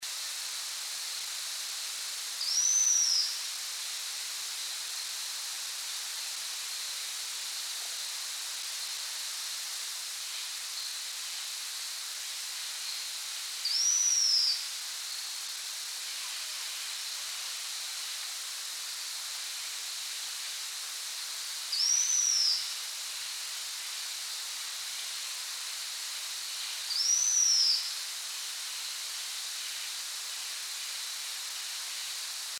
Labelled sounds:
Slaty-backed Chat-Tyrant (Ochthoeca cinnamomeiventris)
- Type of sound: call
- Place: Finca La Carbonera (canon del rio Toche), Tolima, Colombia
- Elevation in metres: 2800
- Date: 1998-06-08 11:42